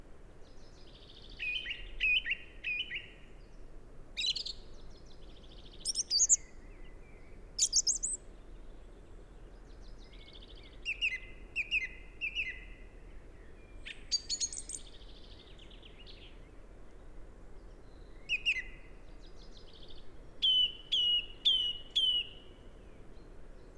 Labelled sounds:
Song Thrush (Turdus philomelos)
- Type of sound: song
- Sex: male
- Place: Dervaig, Argyll and Bute, Scotland, United Kingdom
- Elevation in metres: 10
- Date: 2015-04-15 06:49